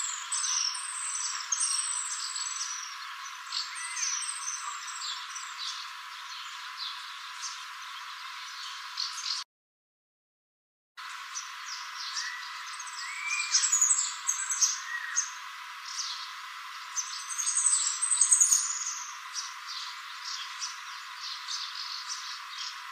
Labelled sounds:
Little Swift (Apus affinis)
- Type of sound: flight call